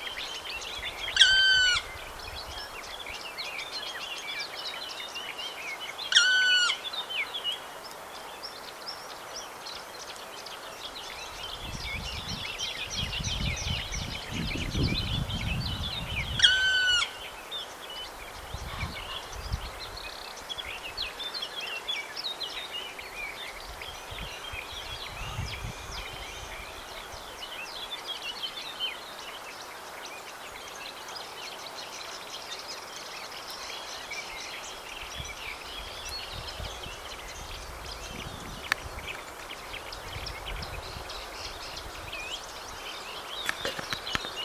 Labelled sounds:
Black Woodpecker (Dryocopus martius)
- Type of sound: call